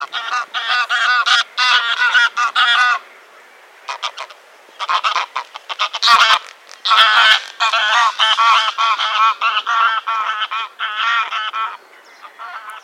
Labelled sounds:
Greylag Goose (Anser anser)
- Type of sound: flight call
- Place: Karlsruhe (near Oberhausen-Rheinhausen), Karlsruhe, Baden-Württemberg, Germany
- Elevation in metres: 100
- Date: 2016-04-19 10:30
- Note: zwei vorbeifliegende Graugänse